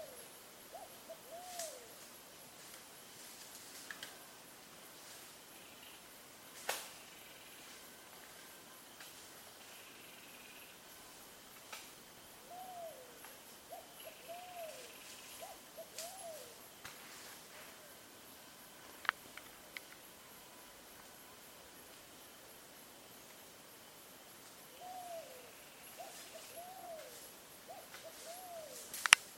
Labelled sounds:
Plumbeous Pigeon (Patagioenas plumbea)
- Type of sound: song